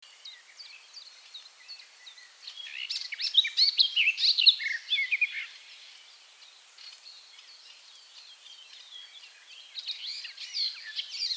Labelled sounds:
Garden Warbler (Sylvia borin)
- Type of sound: song
- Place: Egelsee near Hofstetten, Landsberg, Oberbayern, Bayern, Germany
- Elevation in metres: 650
- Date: 2012-05-01 07:27